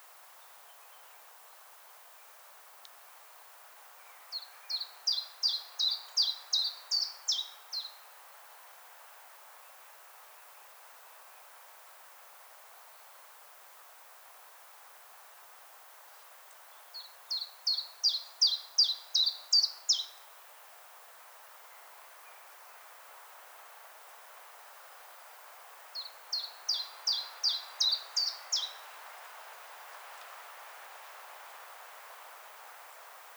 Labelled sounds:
Common Chiffchaff (Phylloscopus collybita)
- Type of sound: song